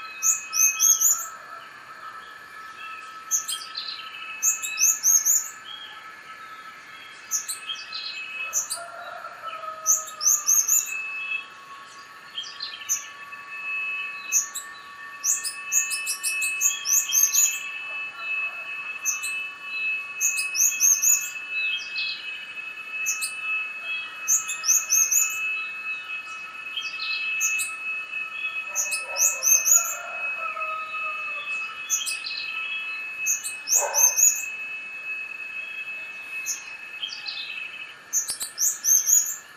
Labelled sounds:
Crowned Slaty Flycatcher (Griseotyrannus aurantioatrocristatus)
- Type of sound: song